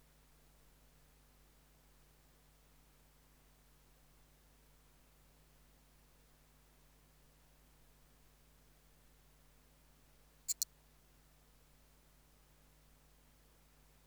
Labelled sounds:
Dancona's Marbled Bush-cricket (Eupholidoptera danconai)
- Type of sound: calling song